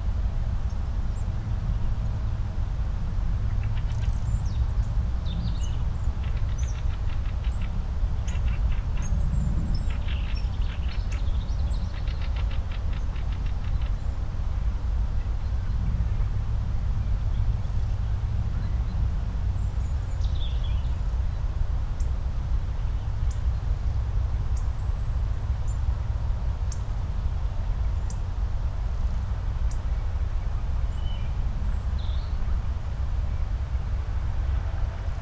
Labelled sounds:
Hawfinch (Coccothraustes coccothraustes)
- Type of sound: call